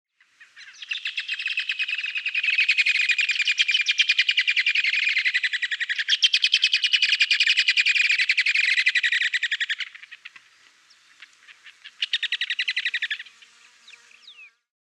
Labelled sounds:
White-throated Cacholote (Pseudoseisura gutturalis)
- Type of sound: song
- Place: North of Cafayate, Salta, Argentina
- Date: 2013-10-14 07:00